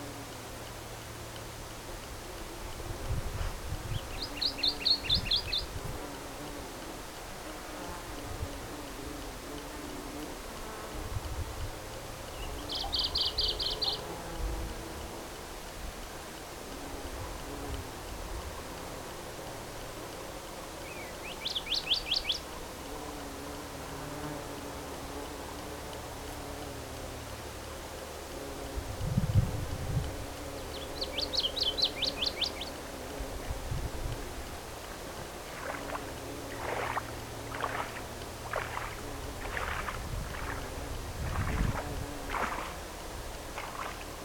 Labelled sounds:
Dusky Warbler (Phylloscopus fuscatus)
- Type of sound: song